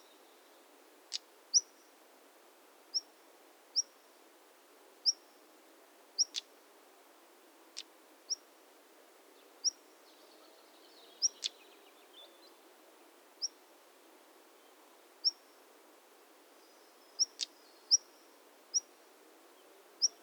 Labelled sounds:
European Stonechat (Saxicola rubicola)